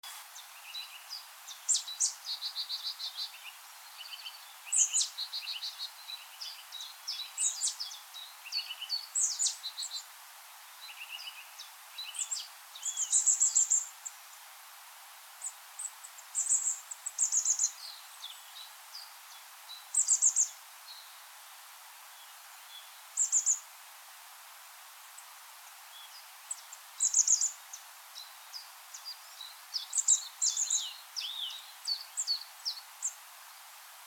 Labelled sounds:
Marsh Tit (Poecile palustris)
- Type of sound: alarm call, call
- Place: augsburg-siebentischwald-ehem. behringer hof, Germany
- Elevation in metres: 500
- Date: 2017-03-28 10:30
- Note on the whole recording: long distance contact call ...[is call & soft call while feeding] & alarm call< -- in mixed forest -sound was trapped ..habi: behWESatMOOS-SITTA1